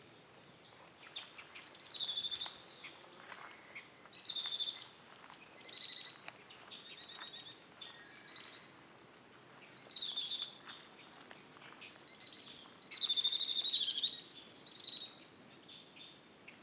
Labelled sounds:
Yunnan Fulvetta (Alcippe fratercula)
- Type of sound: call
- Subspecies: fratercula
- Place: Doi Suthep-Pui NP, Thailand
- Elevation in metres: 1600
- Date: 2018-11-26 09:31